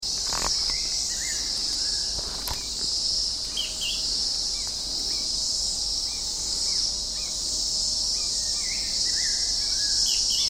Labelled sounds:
Black-throated Grosbeak (Saltator fuliginosus)
- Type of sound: song
- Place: Tapiratiba, São Paulo, Brazil
- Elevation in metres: 900
- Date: 2014-10-28 07:30